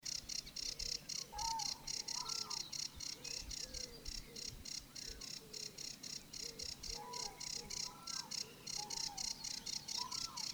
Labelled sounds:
Sedge Warbler (Acrocephalus schoenobaenus)
- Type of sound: song
- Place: Nereta, Neretas pagasts, Nereta Municipality, Latvia
- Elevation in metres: 80
- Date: 2016-06-30 07:22